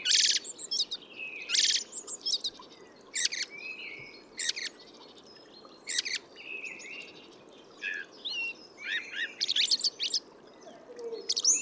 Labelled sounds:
Common Blackbird (Turdus merula)